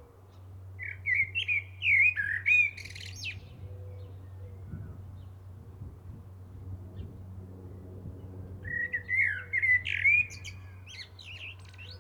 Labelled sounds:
Common Blackbird (Turdus merula)
- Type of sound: song